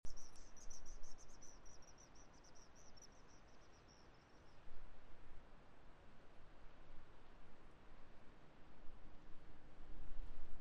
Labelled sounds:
Andean Swift (Aeronautes andecolus)
- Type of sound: flight call
- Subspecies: andecolus
- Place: Middle Cerro Tunari, Cochabamba dept., Bolivia
- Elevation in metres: 3400
- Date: 2016-09-11 16:00
- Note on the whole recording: Periodic calls from the same small group of swifts as in XC352266 as they fed over the lower slopes of the river valley in the late afternoon, in a mixed flock with smaller numbers of Streptoprocne zonaris